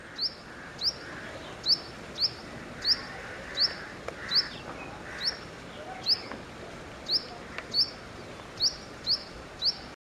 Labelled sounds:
Purple Sunbird (Cinnyris asiaticus)
- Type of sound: call
- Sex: male
- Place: Bidhan Park, Durgapur, Bardhaman, West Bengal, India
- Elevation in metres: 80
- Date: 2014-02-15 9:08